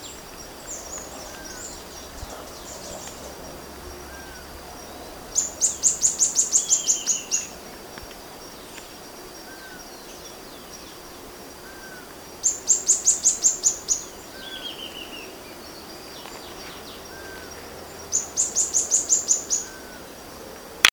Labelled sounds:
Streaked Xenops (Xenops rutilans)
- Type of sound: song